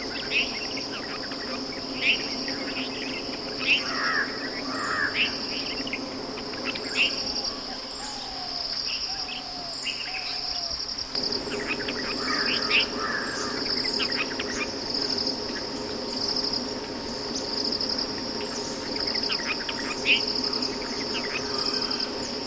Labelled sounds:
Red-vented Bulbul (Pycnonotus cafer)
- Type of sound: call, song
- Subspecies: haemorrhousus
- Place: Sigiriya forest, Sri Lanka
- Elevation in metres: 200
- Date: 2014-12-11 06:30